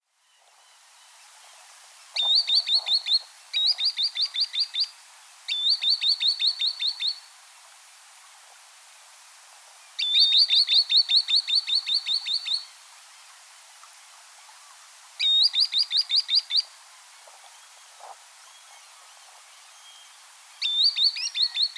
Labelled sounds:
Green Sandpiper (Tringa ochropus)
- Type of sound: call
- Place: Robertsfors Ö, Robertsfors Municipality, Västerbottens län, Sweden
- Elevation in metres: 0
- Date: 2020-07-23 22:30
- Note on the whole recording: Audiomoth recording. At least two birds calling in the late evening